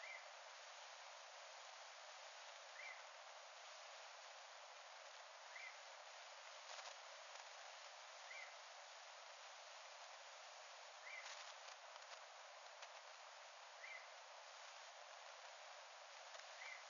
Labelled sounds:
Hooded Tinamou (Nothocercus nigrocapillus)
- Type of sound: song